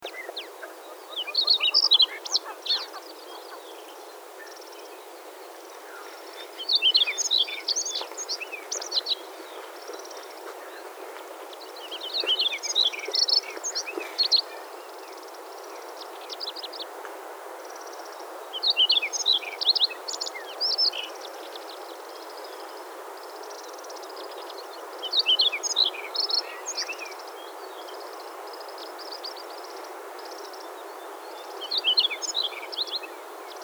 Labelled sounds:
Chinese Rubythroat (Calliope tschebaiewi)
- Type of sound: song
- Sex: male
- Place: southeast of Balangshan Pass, c3800m, Sichuan, China
- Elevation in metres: 3800
- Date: 2012-06-02 09:15